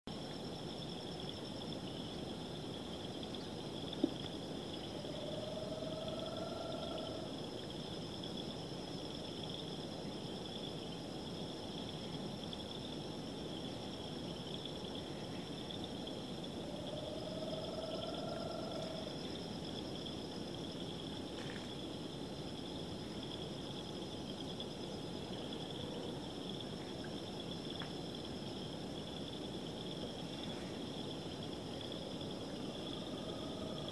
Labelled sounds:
West Peruvian Screech Owl (Megascops roboratus)
- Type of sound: song
- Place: Quebrada Shambo, Zona Reservada Laquipampa, Ferrenafe, Lambayeque, Peru
- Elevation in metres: 1400
- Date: 2006-02-16 21:24